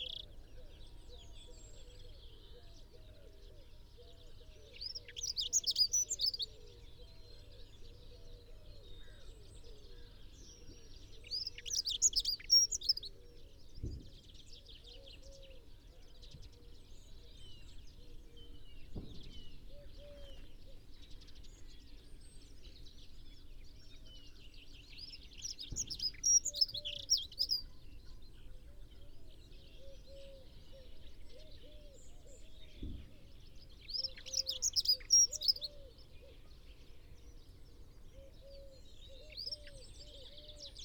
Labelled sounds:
Dunnock (Prunella modularis)
- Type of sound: song